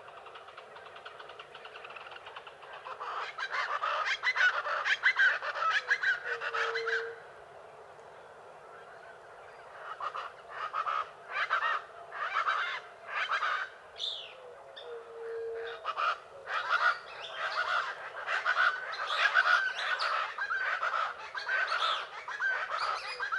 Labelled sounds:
Plain Chachalaca (Ortalis vetula)